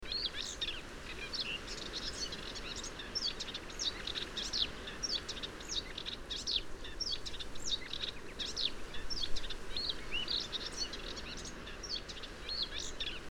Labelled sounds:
Melodious Warbler (Hippolais polyglotta)
- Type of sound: song
- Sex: male
- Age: adult
- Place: Arles, Bouches-du-Rhone, Provence-Alpes-Côte d'Azur, France
- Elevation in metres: 0
- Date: 2018-05-13 07:00